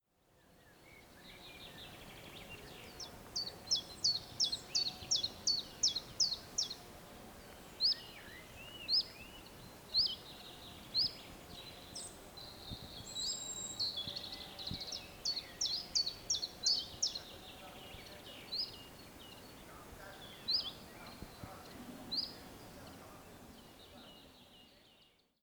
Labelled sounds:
Common Chiffchaff (Phylloscopus collybita)
- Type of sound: call, song, sweeoo call
- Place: Naturpark Stromberg-Heuchelberg, Baden-Württemberg, Germany
- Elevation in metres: 420
- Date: 2017-04-11 17:10